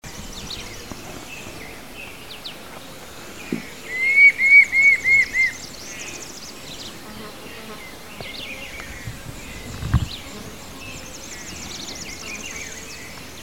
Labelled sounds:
Red-billed Scythebill (Campylorhamphus trochilirostris)
- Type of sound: song
- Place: Santiago del Estero: Destacamento Aybal, PN Copo, Argentina
- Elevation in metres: 160
- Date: 2021-11-13 06:01
- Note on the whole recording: one bird, the same as previous, gave most phrases, the presumed mate only the two phrases at 211 and 245 s